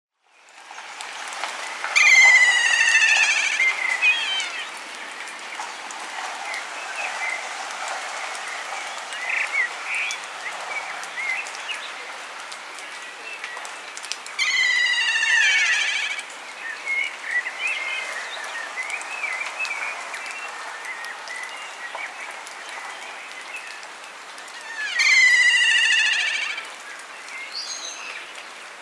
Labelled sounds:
Kea (Nestor notabilis)
- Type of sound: call
- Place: Franz Josef, Westland District, New Zealand
- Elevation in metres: 140
- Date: 2016-11-15 17:30
- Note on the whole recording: Calls between two birds perched at top of 7m tall dead tree amid hotel grounds. Light rain